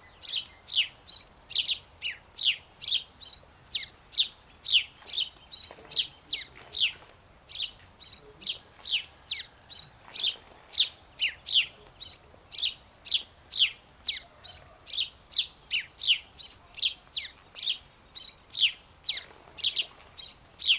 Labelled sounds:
House Sparrow (Passer domesticus)